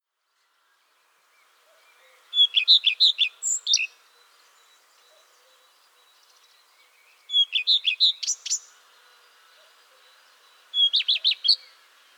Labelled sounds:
Common Redstart (Phoenicurus phoenicurus)
- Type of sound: song
- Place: Monte Solane, Valpolicella, Verona, Veneto, Italy
- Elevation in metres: 550
- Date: 2013-04-14 08:00